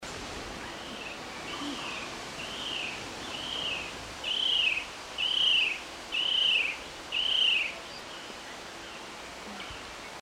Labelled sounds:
Varied Triller (Lalage leucomela)
- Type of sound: song
- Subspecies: yorki
- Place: Queensland: Cape York Peninsula: Daintree NP, Australia
- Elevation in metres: 25
- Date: 1999-07-29
- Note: Ref.:18:23-18:33